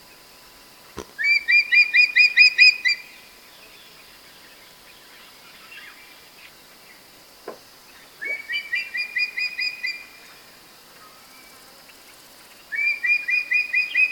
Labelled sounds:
Changeable Hawk-Eagle (Nisaetus cirrhatus)
- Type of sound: call
- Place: Kalesar, Yamuna Nagar, Haryana, India
- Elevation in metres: 380
- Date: 2019-10-13 10:49
- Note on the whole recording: The bird was perched on a trees and called for a long time